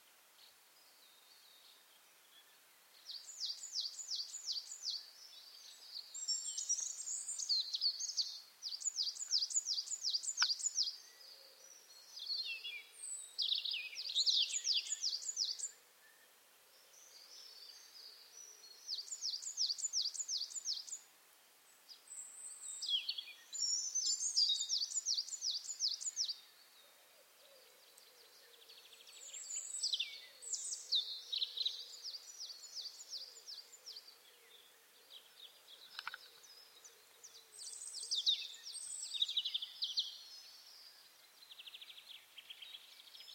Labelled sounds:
European Robin (Erithacus rubecula)
- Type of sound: song